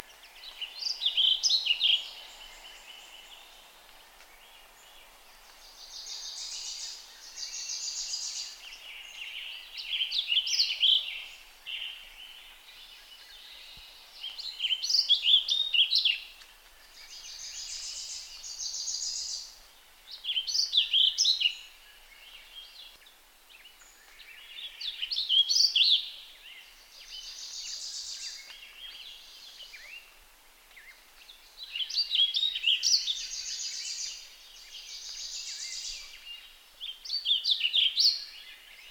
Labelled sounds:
Warbling Vireo (Vireo gilvus)
- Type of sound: song
- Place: Quilcene, Jefferson County, Washington, United States
- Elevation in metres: 110
- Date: 2020-06-30 08:44
- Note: habitat mixed deciduous and coniferous forest. Bird in red alder tree. The vireo is the loudest vocalization in the recording, while there are other birds in the background, the loudest being wilsons warbler